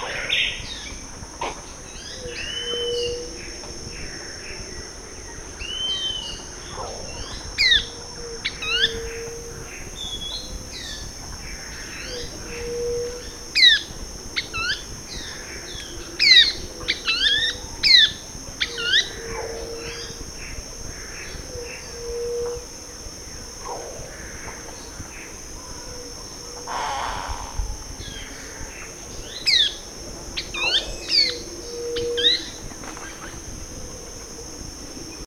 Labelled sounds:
White-lored Spinetail (Synallaxis albilora)
- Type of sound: song